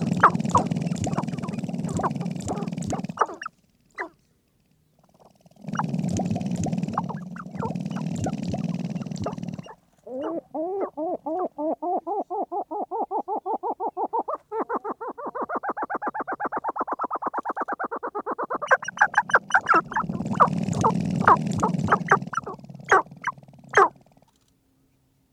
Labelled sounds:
Sharp-tailed Grouse (Tympanuchus phasianellus)
- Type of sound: song